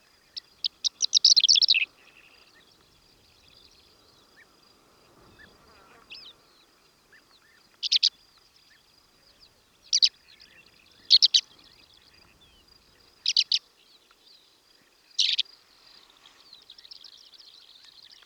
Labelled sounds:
Greater Short-toed Lark (Calandrella brachydactyla)
- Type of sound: call, flight call, song
- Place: Campo de Belchite (near Codo), Zaragoza, Aragon, Spain
- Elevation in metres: 260
- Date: 2022-05-17 20:00